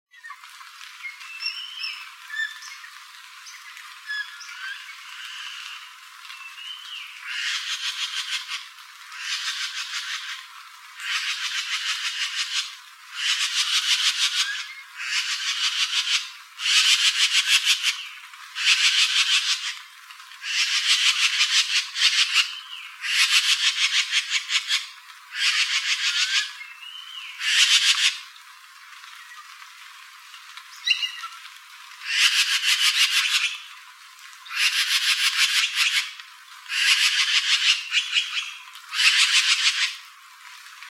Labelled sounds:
Red-billed Blue Magpie (Urocissa erythroryncha)
- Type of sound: call
- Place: Tambon Nam Nao, Amphoe Nam Nao, Chang Wat Phetchabun, Thailand
- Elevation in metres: 850
- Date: 2017-01-10 08:00